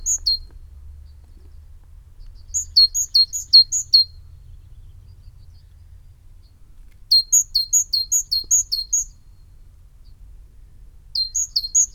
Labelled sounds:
Great Tit (Parus major)
- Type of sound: song
- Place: Ryedale District (near West Lutton), North Yorkshire, England, United Kingdom
- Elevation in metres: 100
- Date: 2011-04-03 08:08